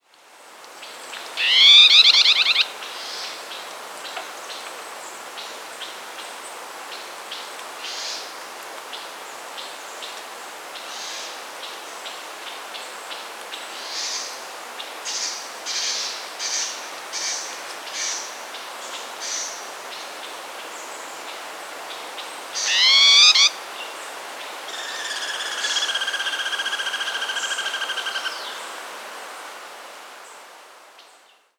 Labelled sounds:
Hutton's Vireo (Vireo huttoni)
- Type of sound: call
- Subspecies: obscurus
- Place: Dugualla State Park, Whidbey Island, Washington, United States
- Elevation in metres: 120
- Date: 2022-09-23 13:25
- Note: Not sure whether the trill at the end is the same bird, another avian species, or a squirrel